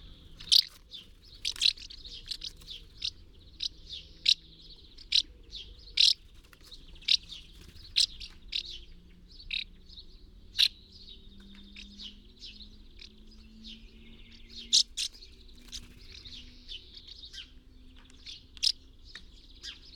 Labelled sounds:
Common House Martin (Delichon urbicum)
- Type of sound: call